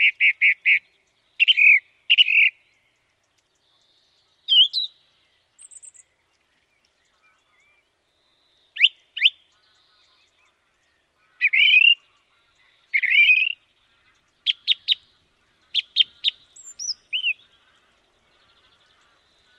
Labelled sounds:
Song Thrush (Turdus philomelos)
- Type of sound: song